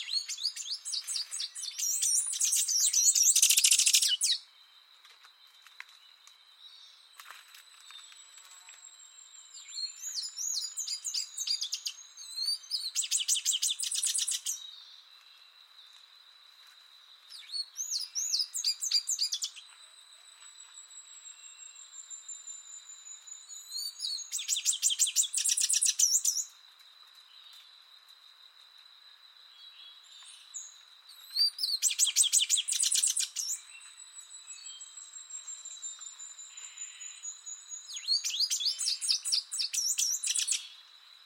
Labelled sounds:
Choco Brushfinch (Atlapetes crassus)
- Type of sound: song
- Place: Las Tangaras, Choco, Colombia
- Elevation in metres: 1700
- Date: 2017-01-10 08:30